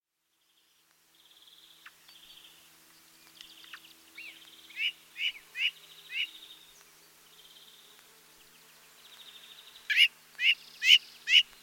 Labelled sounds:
Ring Ouzel (Turdus torquatus)
- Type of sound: song
- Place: Chartreuse mountains, France
- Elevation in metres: 1750
- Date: 2010-06-30 09:15